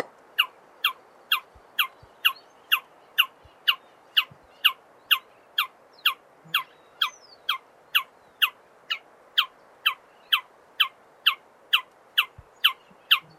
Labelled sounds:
Ampay Tapaculo (Scytalopus whitneyi)
- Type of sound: song